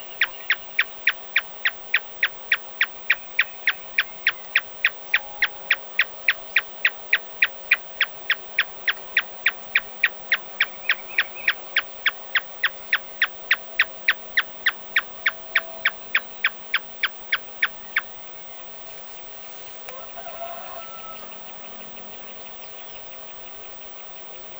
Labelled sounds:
Marsh Tapaculo (Scytalopus iraiensis)
- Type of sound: song